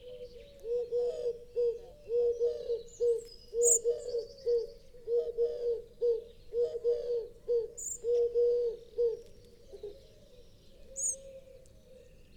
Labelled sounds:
Eurasian Collared Dove (Streptopelia decaocto)